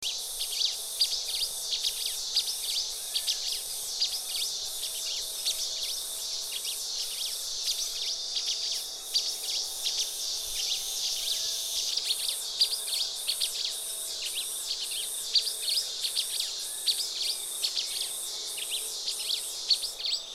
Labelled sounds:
Silver-beaked Tanager (Ramphocelus carbo)
- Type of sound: call
- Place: Conchas, São Paulo, Brazil
- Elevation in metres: 500
- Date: 2016-12-14 06:00